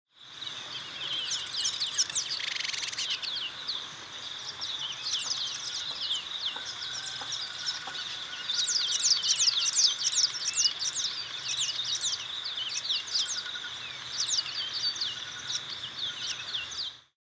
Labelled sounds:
Eastern Golden Weaver (Ploceus subaureus)
- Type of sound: call
- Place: Muheza outskirts, Tanga, Tanzania
- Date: 2019-11-03 14:30